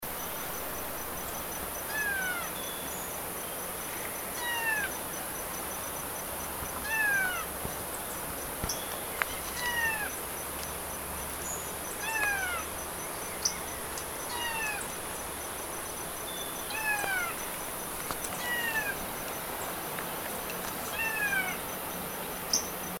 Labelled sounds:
Slate-colored Grosbeak (Saltator grossus)
- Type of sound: call
- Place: Brisas, Colombia
- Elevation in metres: 1400
- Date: 2021-04-09 16:30
- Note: individuo vocalizando entre vegetación en sucesión, responde a playback